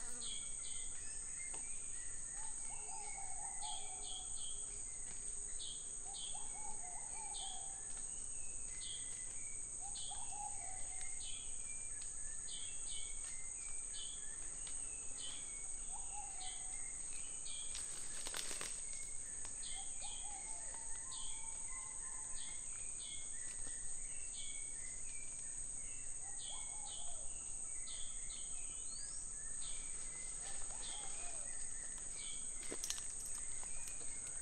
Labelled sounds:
Rose-breasted Chat (Granatellus pelzelni)
- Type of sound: call